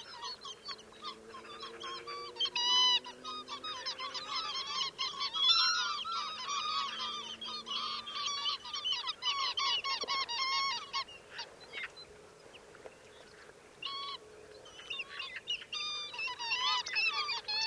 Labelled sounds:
Northern Lapwing (Vanellus vanellus)